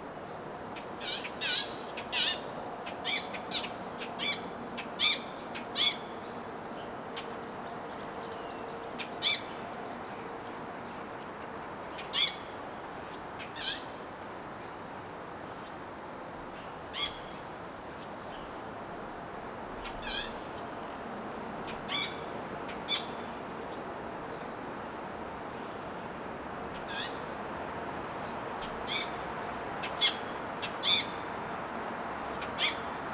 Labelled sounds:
Austral Blackbird (Curaeus curaeus)
- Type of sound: call